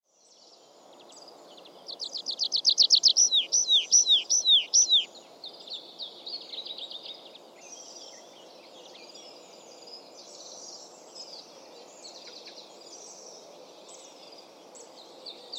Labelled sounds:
Tree Pipit (Anthus trivialis)
- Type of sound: song
- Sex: male
- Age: adult
- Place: Xinzo, Brión, A Coruña, Galicia, Spain
- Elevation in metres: 100
- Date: 2023-06-03 10:30
- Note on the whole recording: Perched on an electric cable, on a large meadow